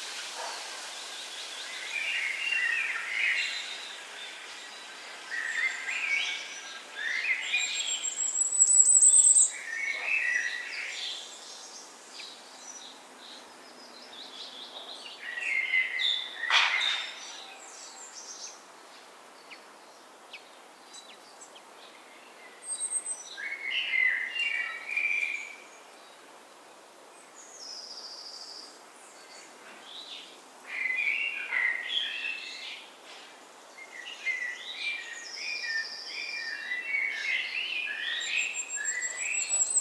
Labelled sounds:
Common Firecrest (Regulus ignicapilla)
- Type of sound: song